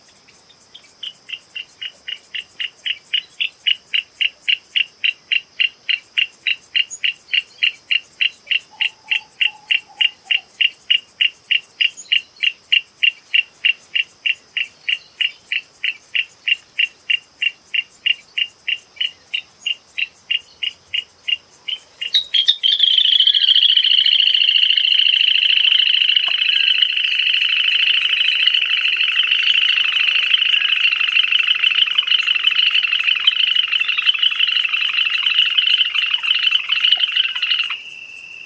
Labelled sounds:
Russet-crowned Crake (Rufirallus viridis)
- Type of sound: song
- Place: Setor Samambaia, mata seca, perto da UFG-Agronomia, Goiânia-Goiás, Brazil
- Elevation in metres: 750
- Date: 2019-01-29 7:25